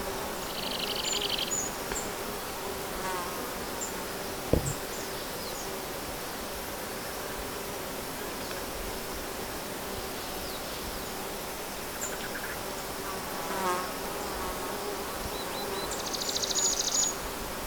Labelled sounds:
Cinnamon Bracken Warbler (Bradypterus cinnamomeus)
- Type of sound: song
- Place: Chita Forest, southern Udzungwa Scarp (btw Funo and Suni camps), Tanzania
- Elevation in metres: 1368
- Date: 2019-07-09 11:46